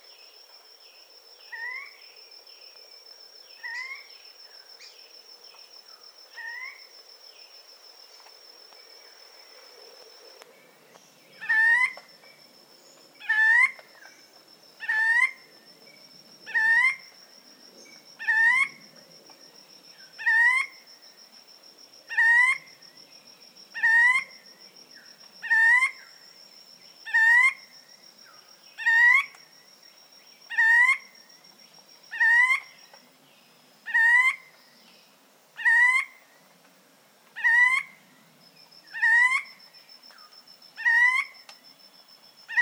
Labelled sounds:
Ruddy Foliage-gleaner (Clibanornis rubiginosus)
- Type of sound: song